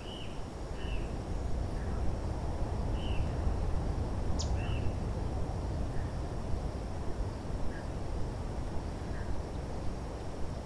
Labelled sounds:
American Redstart (Setophaga ruticilla)
- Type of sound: call